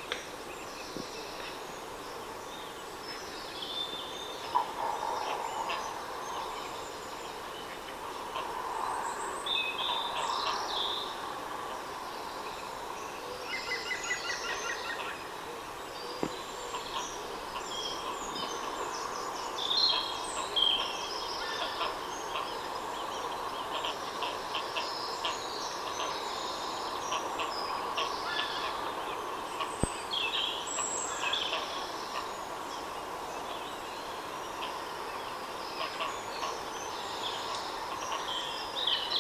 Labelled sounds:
Grey Heron (Ardea cinerea)
- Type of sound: call